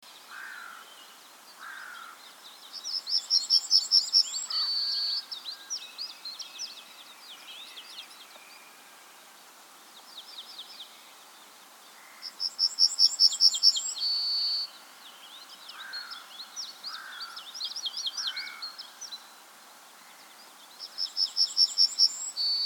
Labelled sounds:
Pine Bunting (Emberiza leucocephalos)
- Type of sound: drumming, song
- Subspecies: leucocephalos
- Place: Ulaganskiy rayon, Altay, Russian Federation
- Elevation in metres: 1300
- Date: 2013-07-01